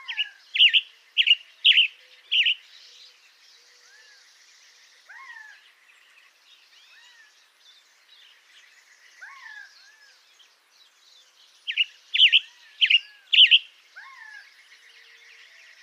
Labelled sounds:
Western Tanager (Piranga ludoviciana)
- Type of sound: song